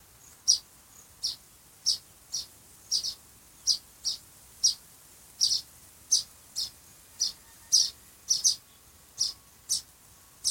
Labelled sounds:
Streaked Weaver (Ploceus manyar)
- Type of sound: begging call, call
- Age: adult, nestling
- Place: Chennai, Kanchipuram, Tamil Nadu, India
- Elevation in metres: 10
- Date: 2020-10-02 10:00